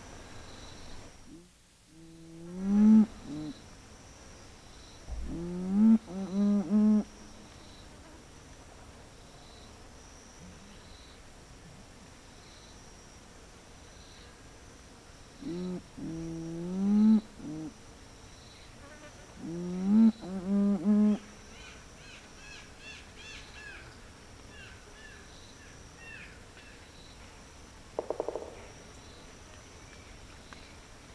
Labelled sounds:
Crestless Curassow (Mitu tomentosum)
- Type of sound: song